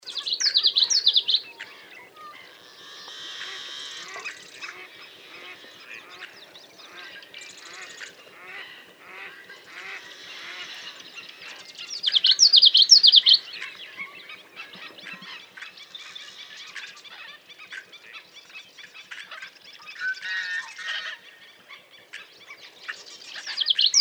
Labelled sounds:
Common Yellowthroat (Geothlypis trichas)
- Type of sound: song
- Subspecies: campicola
- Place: Bowdoin National Wildlife Refuge, Phillips Co., Montana, United States
- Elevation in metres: 600
- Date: 2014-06-06 06:53